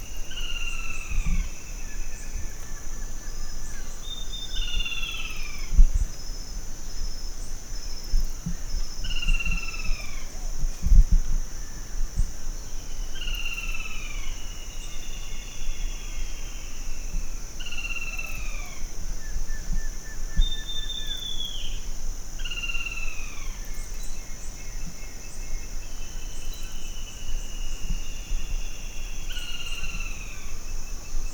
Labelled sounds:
Chestnut-crowned Foliage-gleaner (Automolus rufipileatus)
- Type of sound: song